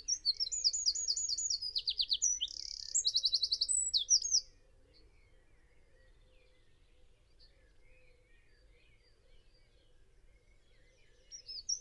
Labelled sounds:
Eurasian Wren (Troglodytes troglodytes)
- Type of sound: song